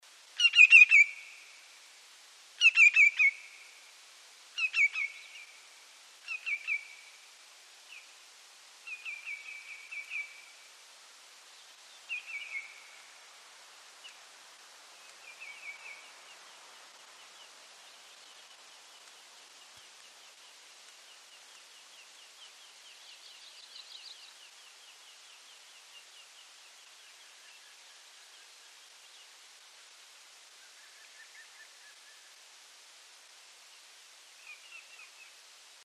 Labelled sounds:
Lesser Yellowlegs (Tringa flavipes)
- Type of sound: alarm call
- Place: McKinley Bar Hiking Trail, Alaska, United States
- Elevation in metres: 611
- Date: 2011-06-06 21:41